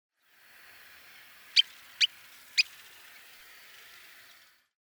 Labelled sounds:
Sanderling (Calidris alba)
- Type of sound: flight call
- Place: Parrish Park, Titusville, Brevard County, Florida, United States
- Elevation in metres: 0
- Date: 2014-03-06 11:46
- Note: a Sanderling called at takeoff from mixed species flock on shore